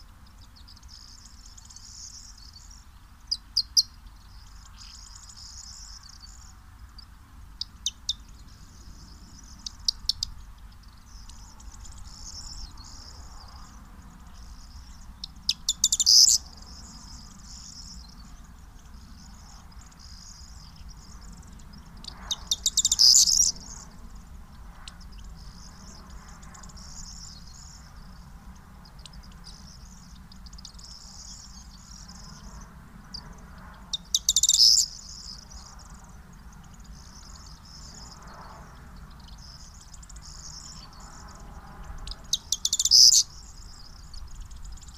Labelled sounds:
Corn Bunting (Emberiza calandra)